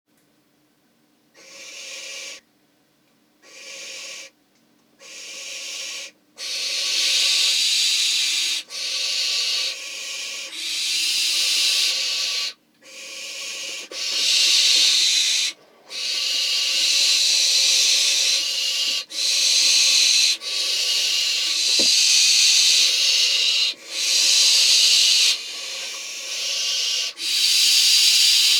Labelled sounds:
Western Barn Owl (Tyto alba)
- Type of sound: begging call
- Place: North Norfolk District (near Holt), Norfolk, England, United Kingdom
- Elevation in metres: 60
- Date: 2014-06-02 00:00